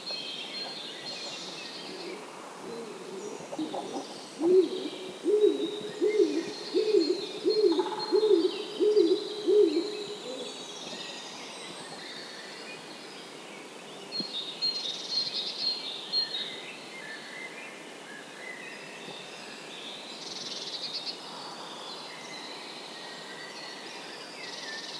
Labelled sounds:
Stock Dove (Columba oenas)
- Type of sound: song
- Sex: male
- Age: adult
- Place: Oberhavel (near Mühlenbecker Land), Brandenburg, Germany
- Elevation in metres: 40
- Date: 2020-04-18 10:30
- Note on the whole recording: five strophes of song in almost original spacing (at 0:02, 0:43, 1:31, 2:22 and 3:45), recorded from about 20 m distance